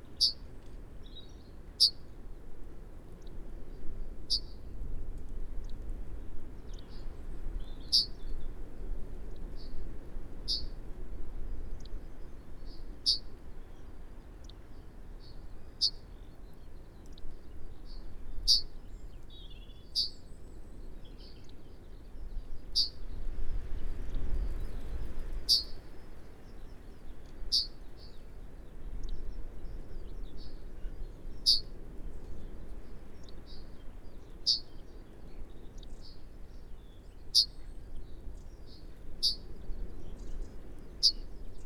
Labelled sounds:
Yellowhammer (Emberiza citrinella)
- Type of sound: call